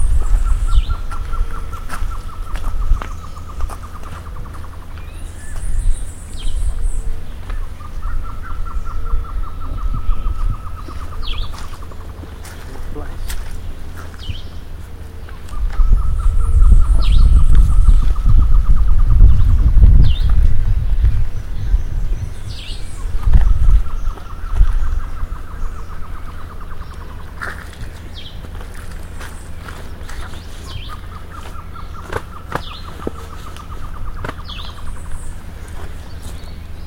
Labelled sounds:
Great Antshrike (Taraba major)
- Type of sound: song
- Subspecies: transandeanus
- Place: Manglares Churute NR, Guayas, Ecuador
- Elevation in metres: 30
- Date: 2020-02-13 10:41